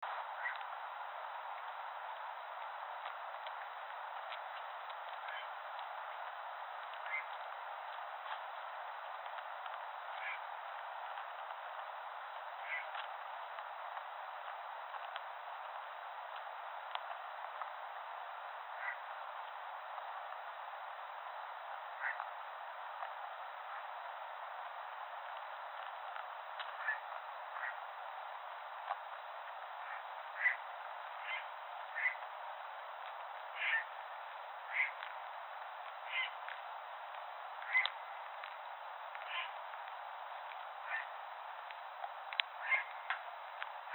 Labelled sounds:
Grey Heron (Ardea cinerea)
- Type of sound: flight call
- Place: Augsburg, Siebenbrunn-Süd north, Germany
- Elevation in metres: 500
- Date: 2016-09-10 21:00